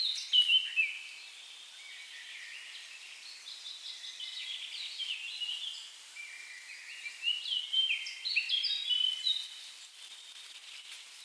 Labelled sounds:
Eurasian Blackcap (Sylvia atricapilla)
- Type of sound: song
- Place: Verkių seniūnija (near Vilnius), Vilniaus miesto savivaldybė, Vilnius County, Lithuania
- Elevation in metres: 140
- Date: 2014-06-21 13:07